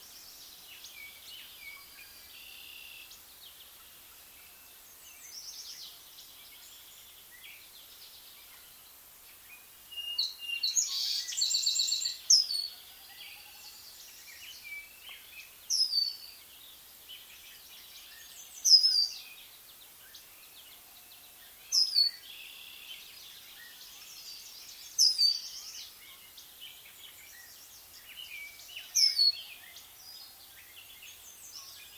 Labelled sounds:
Red-winged Blackbird (Agelaius phoeniceus)